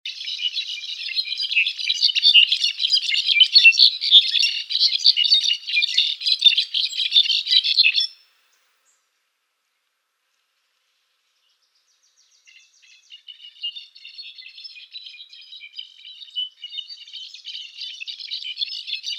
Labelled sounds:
Brown-backed Solitaire (Myadestes occidentalis)
- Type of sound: song
- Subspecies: occidentalis
- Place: Arroyo La Aduana, Álamos, Sonora, Mexico
- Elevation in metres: 600
- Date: 2016-03-25 08:43